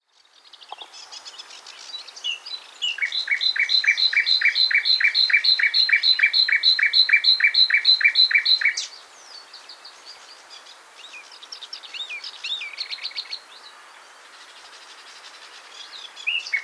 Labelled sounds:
Common Nightingale (Luscinia megarhynchos)
- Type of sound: song
- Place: Schiermonnikoog, Schiermonnikoog, Friesland, Netherlands
- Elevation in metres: 10
- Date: 2015-05-02 08:30